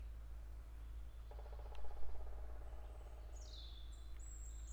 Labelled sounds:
Black Woodpecker (Dryocopus martius)
- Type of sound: drumming
- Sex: male
- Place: Bacilly, Manche, Normandie, France
- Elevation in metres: 50
- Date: 2019-09-23 18:00
- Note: Tambourinage d'un mâle cantonné dans le parc du château de Chantore